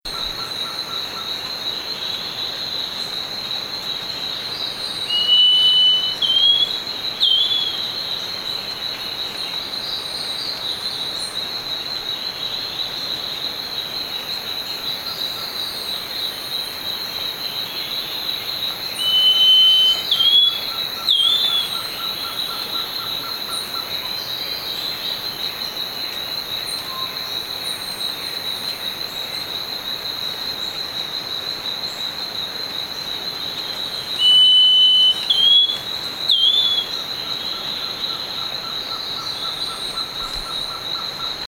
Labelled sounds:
Brown-winged Schiffornis (Schiffornis turdina)
- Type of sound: song
- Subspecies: steinbachi
- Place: Old rd Cochabamba - V. Tunari, Camp 5; Carrasco NP, Cochabamba, Bolivia
- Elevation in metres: 750
- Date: 2019-02-06 06:25